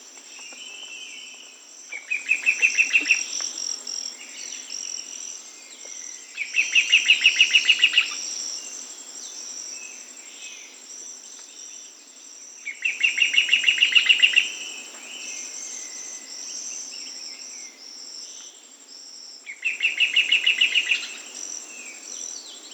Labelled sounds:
Dusky Antbird (Cercomacroides tyrannina)
- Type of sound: song
- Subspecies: tyrannina
- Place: Humedal de Yalare, south of San Lorenzo, Esmeraldas, Ecuador
- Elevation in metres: 30
- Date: 2001-04-07 00:00